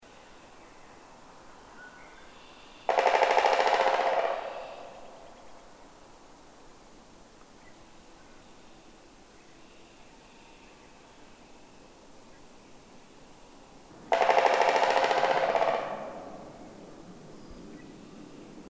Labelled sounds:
Pileated Woodpecker (Dryocopus pileatus)
- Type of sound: drumming
- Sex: male
- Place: Beaver Brook Great Meadow, Hollis, Hillsborough County, New Hampshire, United States
- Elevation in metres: 60
- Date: 2019-04-17 09:00